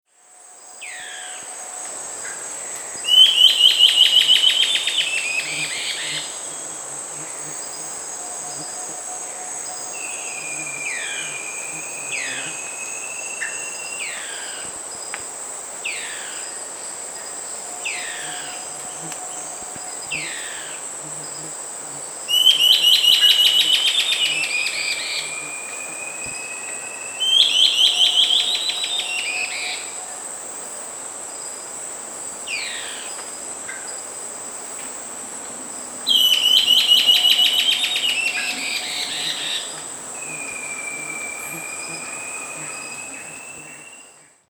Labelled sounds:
Rufous-throated Antbird (Gymnopithys rufigula)
- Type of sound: song
- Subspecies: rufigula
- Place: Roura, Cacao, French Guiana
- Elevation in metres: 150
- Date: 2010-07-05